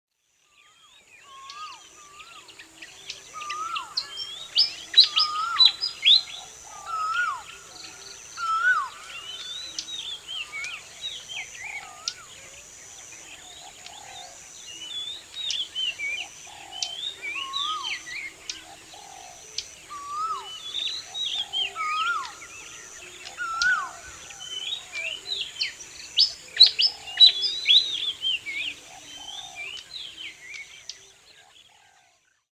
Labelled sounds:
Malaysian Pied Fantail (Rhipidura javanica)
- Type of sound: song
- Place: Ang Trapeang Thmaw, Cambodia
- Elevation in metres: 100